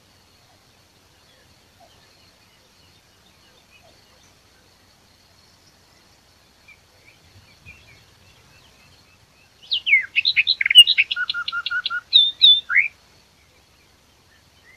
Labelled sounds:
Eastern Orphean Warbler (Curruca crassirostris)
- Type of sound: song